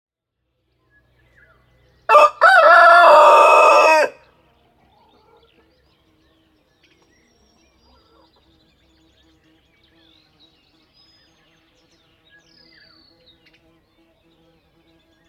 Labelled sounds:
Red Junglefowl (Gallus gallus)
- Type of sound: song
- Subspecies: domesticus
- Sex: male
- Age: adult
- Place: Gmina Cyców, łęczyński, Lubelskie, Poland
- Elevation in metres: 170
- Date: 2021-05-15 04:00